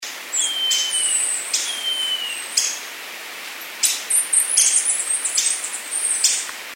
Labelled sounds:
Venezuelan Tyrannulet (Zimmerius petersi)
- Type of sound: song
- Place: Cortada de Maya road, Colonia Tovar, Aragua, Venezuela
- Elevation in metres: 2080
- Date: 2005-10-11 07:30